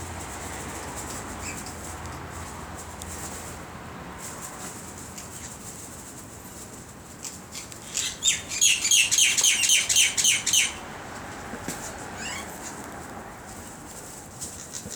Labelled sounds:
Common Myna (Acridotheres tristis)
- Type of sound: song